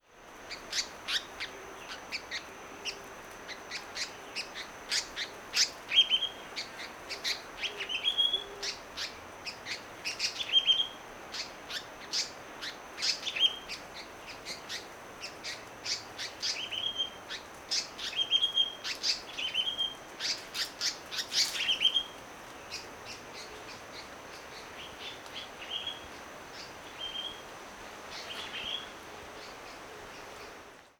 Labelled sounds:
Mascarene Paradise Flycatcher (Terpsiphone bourbonnensis)
- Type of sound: alarm call, song
- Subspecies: desolata
- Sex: female, male
- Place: Savanne Hiking Trail, Black River Gorges National Park, Black River Gorges National Park, Savanne District, Mauritius
- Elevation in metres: 700
- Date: 2017-10-05 13:45